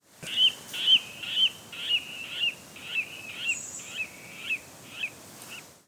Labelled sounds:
Water Rail (Rallus aquaticus)
- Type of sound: call
- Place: Ventotene, Province of Latina, Lazio, Italy
- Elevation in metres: 80
- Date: 2021-10-27 18:00